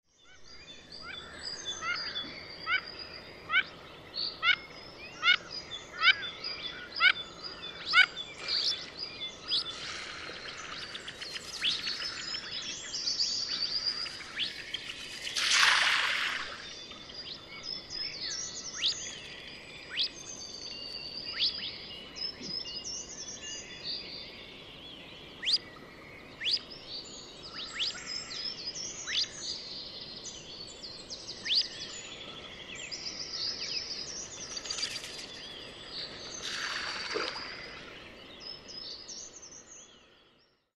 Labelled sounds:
Mandarin Duck (Aix galericulata)
- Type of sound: call, song
- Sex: female, male
- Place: Bellenkrappen, Waldpark, Mannheim, Germany
- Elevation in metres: 102
- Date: 2012-03-14 06:10
- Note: Some are the same birds as in XC96992. Another pair flying in to daytime roost and display arena. Female with the loud calls. There is a quiet 'whoop' -sound between 1 and 2 sec in the recording (again at 22sec) uttered by a male. The 'bick - bick -bick' -notes around 10 sec. in the recording are uttered by male birds swimming exitedly towards females. The 'sweeb' calls (at26 sec.) are calls of male birds heard throughout the morning.Birds seen. Recording equipment: Telinga Pro 7 Stereo Dat Mic, Sound devices 702